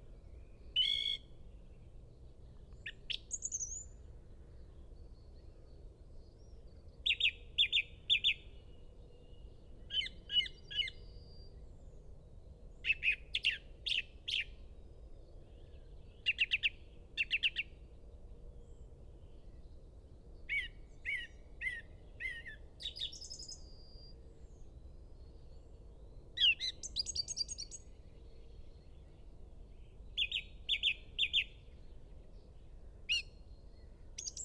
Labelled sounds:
Song Thrush (Turdus philomelos)
- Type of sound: song